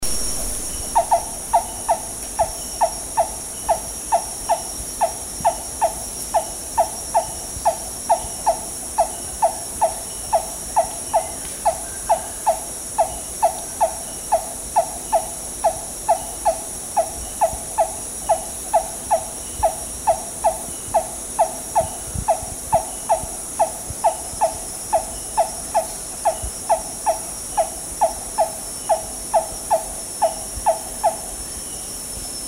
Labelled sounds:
Red-throated Barbet (Psilopogon mystacophanos)
- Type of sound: song
- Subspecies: mystacophanos
- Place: Borneo Rainforest Lodge, Danum Valley, Sabah, Borneo, Malaysia
- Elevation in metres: 270
- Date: 2009-08-10
- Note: Singing right above me in thick forest, not seen